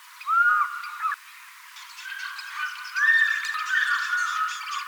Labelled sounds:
African Fish Eagle (Haliaeetus vocifer)
- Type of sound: call
- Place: Lake Naivasha, Nakuru County, Kenya
- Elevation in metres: 1900
- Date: 2022-04-12 11:00
- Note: noise between calls replaced with silence